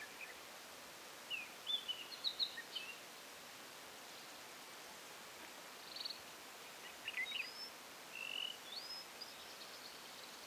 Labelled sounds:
Dusky Sunbird (Cinnyris fuscus)